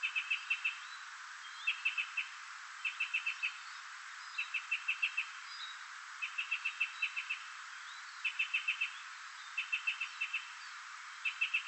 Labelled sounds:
Red Crossbill (Loxia curvirostra)
- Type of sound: call